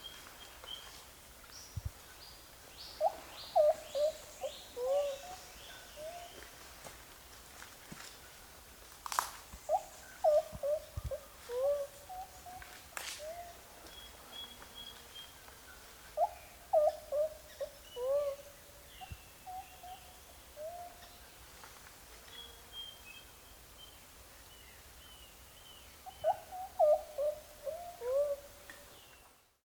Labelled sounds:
Plumbeous Pigeon (Patagioenas plumbea)
- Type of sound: song